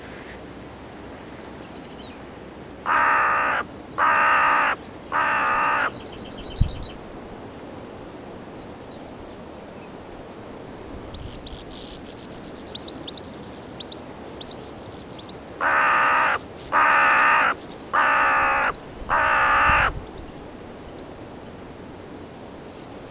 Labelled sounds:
Carrion Crow (Corvus corone)
- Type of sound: call
- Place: Gedser Odde, Gedser Point, most southern point of Scandinavia, Denmark
- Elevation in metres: 8
- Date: 2016-06-01 06:35
- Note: This is a hybrid Hood crow x carrion crow - see subspecies note. About 70 secs of (crow) silence cut out